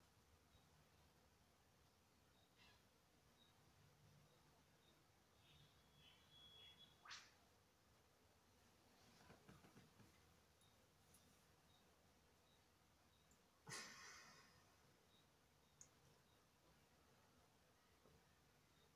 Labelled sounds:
Eastern Whipbird (Psophodes olivaceus)
- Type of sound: song
- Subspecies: olivaceus
- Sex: female, male
- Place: Faulconbridge, Blue Mountains City Council, New South Wales, Australia
- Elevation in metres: 480
- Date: 2018-10-12 07:41
- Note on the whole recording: See the normalized version that is louder at XC442701 (but with more white noise). An eastern whipbird pair (male closer) as seen in the sonogram, the male calls at 0:05, 0:23, 0:43, and 1:04, followed by the females high-pitched two-syllable response (which the male has apparently also been known to sing). Less noticeable is a (female?) faint contact call at 0:20, e.g. like in XC345114 (additionally on other occasions I have seen a pair hopping around with these noises being made), with what sounds like a yellow-faced honeyeater at 0:42 (before the second last call) but may actually be mimicry from the eastern whipbird. Silenced a section of noise, but kept the first as it overlaps with an unknown bird (with a possible Q&A?) at 0:10, I think I've heard a brown thornbill make this noise before. Recorded on a deck at the back of the house at the provided coordinates, about 5-10 m above ground. This is typical dry sclerophyll forest on a ridge with eucalypts and casuarinas dominating the canopy, in different areas. There are intermittent creeks (more like ponds along the creekline as of Nov 2018) at the valley bottoms east and west about 200 m away. I have deliberately not trimmed some noises in some of my uploads as even though they don't overlap with vocalizations, trimming them reduces the time between vocalizations, which results in lost important information. Feel free to send me additions for background species or suggestions for my recordings, or upload your edited version of the recording, linking to the original and letting me know. My recording device is a smart phone, a Xiaomi Redmi Note 4X. Recorded straight to mp3